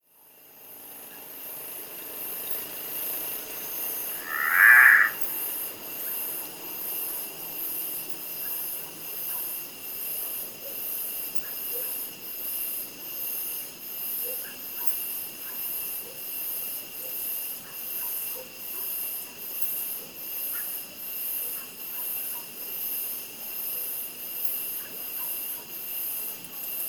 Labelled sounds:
Rusty-barred Owl (Strix hylophila)
- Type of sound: alarm call, song
- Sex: female, male
- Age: adult
- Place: Parque Provincial de la Araucaria, San Pedro, Misiones, Argentina
- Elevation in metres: 550
- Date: 2017-02-26 20:30
- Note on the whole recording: Dos individuos vocalizando. El sector del registro se infiere en el planalto misionero, en un camino vecinal, en un área antropizada con presencia de Pino Paraná (Araucaria angustifolia)